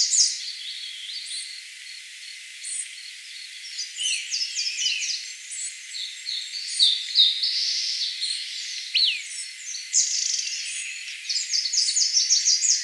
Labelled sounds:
Streak-headed Antbird (Drymophila striaticeps)
- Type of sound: song